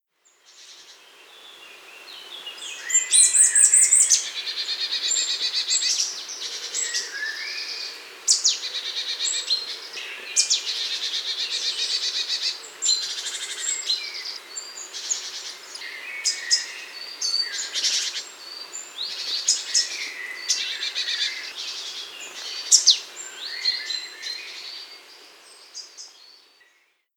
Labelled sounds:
Marsh Tit (Poecile palustris)
- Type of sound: call
- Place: Italy Vajo della Marciora, Lessinia, Verona, Veneto, Italy
- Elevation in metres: 700
- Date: 2012-05-27 09:30